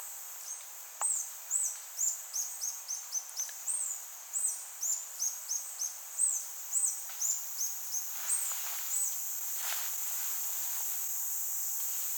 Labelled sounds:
Reddish Hermit (Phaethornis ruber)
- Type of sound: song
- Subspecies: ruber
- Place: Reserva Biologica do Gurupi, Brazil
- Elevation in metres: 190
- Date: 2013-07-08 06:30